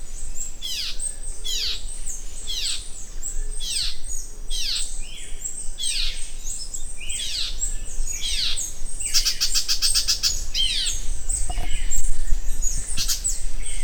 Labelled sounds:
Tawny-faced Gnatwren (Microbates cinereiventris)
- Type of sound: song